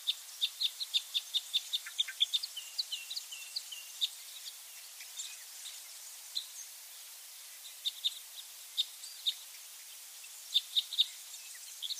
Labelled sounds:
Red Crossbill (Loxia curvirostra)